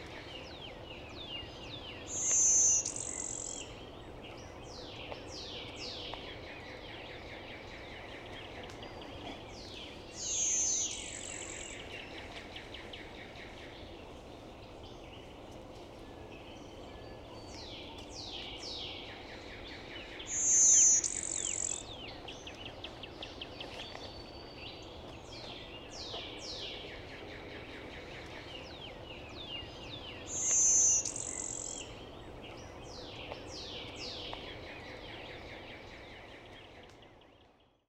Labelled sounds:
Blue-winged Warbler (Vermivora cyanoptera)
- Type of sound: song